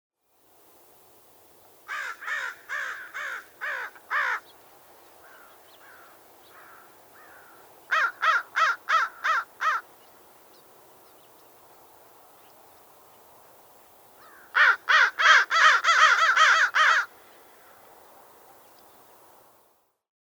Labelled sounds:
American Crow (Corvus brachyrhynchos)
- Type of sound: flight call
- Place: Hollenbeck Canyon Trail, Jamul, San Diego County, California, United States
- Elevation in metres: 240
- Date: 2012-12-07 08:26